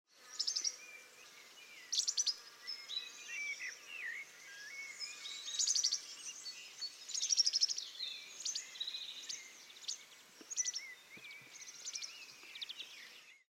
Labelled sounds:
European Serin (Serinus serinus)
- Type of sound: call
- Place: São Lourenço, Setúbal, Setúbal, Portugal
- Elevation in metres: 320
- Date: 2018-05-02 17:30
- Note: First perched, then in flight